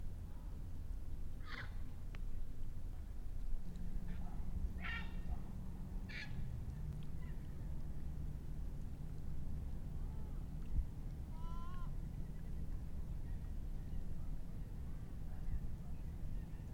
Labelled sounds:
Purple Heron (Ardea purpurea)
- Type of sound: call
- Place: Arrondissement de Saint-Nazaire (near Saint-Joachim), Loire-Atlantique, Pays de la Loire, France
- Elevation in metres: 0
- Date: 2023-04-16 21:37